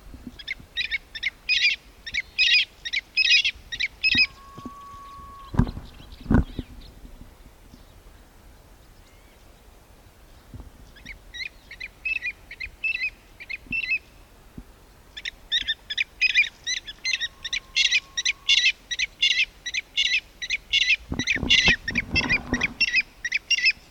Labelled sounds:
Orange River Francolin (Scleroptila gutturalis)
- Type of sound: call